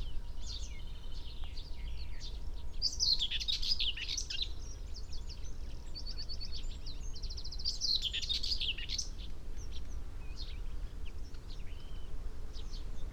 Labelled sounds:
Common Whitethroat (Curruca communis)
- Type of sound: song